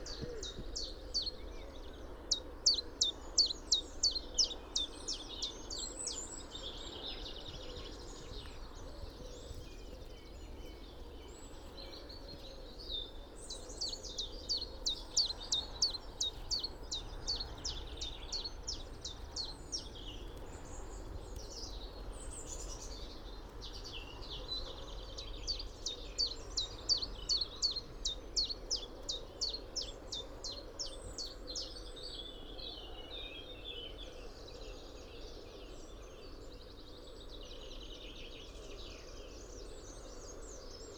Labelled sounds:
Common Chiffchaff (Phylloscopus collybita)
- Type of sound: song
- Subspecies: collybita
- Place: Ryedale District (near Helperthorpe), North Yorkshire, England, United Kingdom
- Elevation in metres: 80
- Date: 2021-03-31 07:17